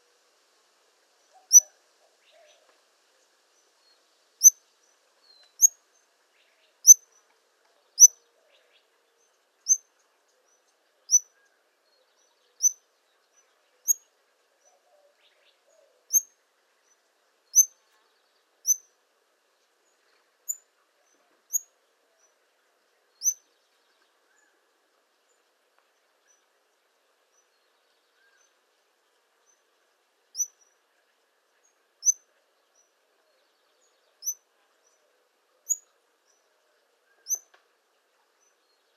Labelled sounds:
Blue-throated Mountaingem (Lampornis clemenciae)
- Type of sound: song